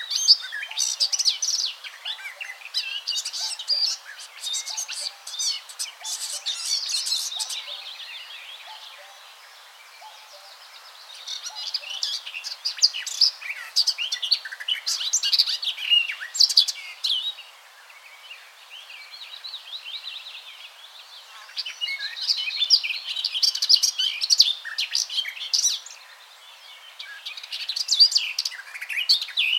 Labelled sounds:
Garden Warbler (Sylvia borin)
- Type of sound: song